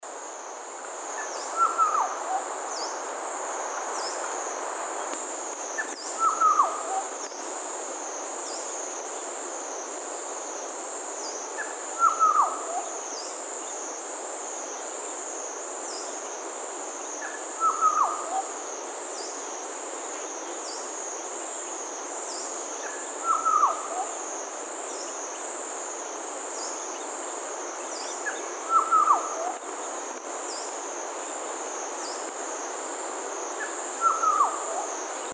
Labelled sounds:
Maroon Oriole (Oriolus traillii)
- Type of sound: song
- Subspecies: robinsoni
- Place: east of Ho Tuyen Lam Lake, Dalat Plateau, Lam Ha District, Lâm Đồng, Vietnam
- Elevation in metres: 1500
- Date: 2014-03-10 13:14
- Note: Same individual as on XC175767